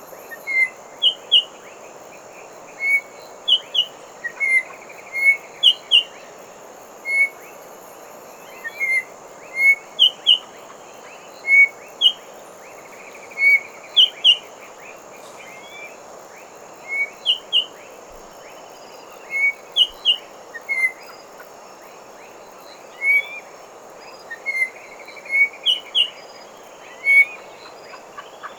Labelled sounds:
Yellow Oriole (Icterus nigrogularis)
- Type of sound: song